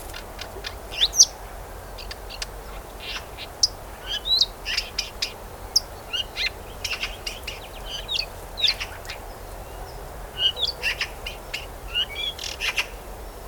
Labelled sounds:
Blyth's Reed Warbler (Acrocephalus dumetorum)
- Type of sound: song